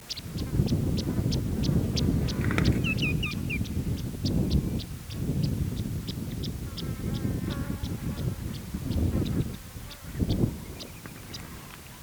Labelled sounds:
Red-capped Plover (Charadrius ruficapillus)
- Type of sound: call
- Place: Olio River, Kupang Bay, West Timor, Indonesia
- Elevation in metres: 8
- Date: 2012-08-15 07:00